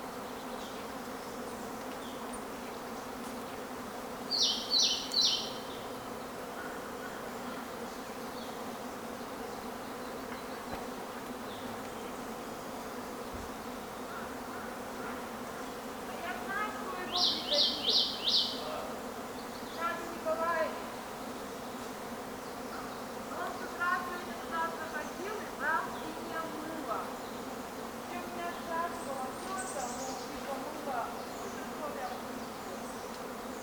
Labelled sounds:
Eastern Crowned Warbler (Phylloscopus coronatus)
- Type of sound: song